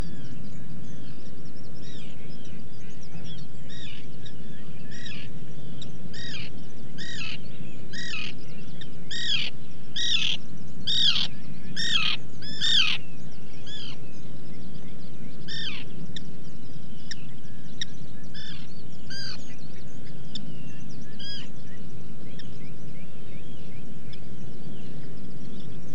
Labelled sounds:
Common Tern (Sterna hirundo)
- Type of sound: flight call
- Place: Carne, Wexford, County Wexford, Ireland
- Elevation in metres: 0
- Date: 2022-07-18 07:30